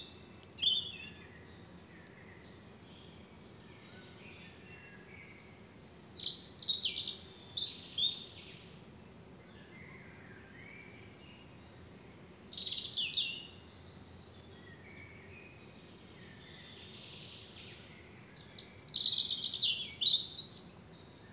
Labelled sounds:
European Robin (Erithacus rubecula)
- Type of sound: song